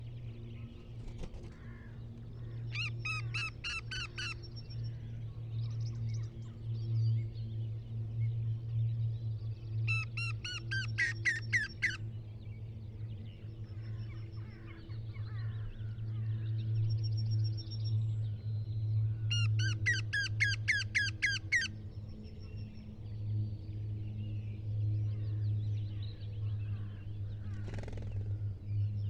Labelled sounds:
Eurasian Wryneck (Jynx torquilla)
- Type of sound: song
- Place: Häcklebergsviken, Trögden, Uppsala län, Sweden
- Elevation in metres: 0
- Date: 2023-05-11 07:10
- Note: SNR 40dB(ISO/ITU)